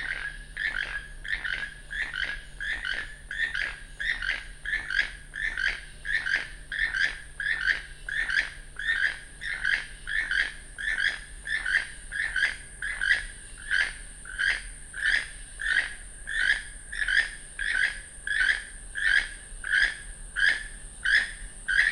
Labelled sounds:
Keel-billed Toucan (Ramphastos sulfuratus)
- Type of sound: song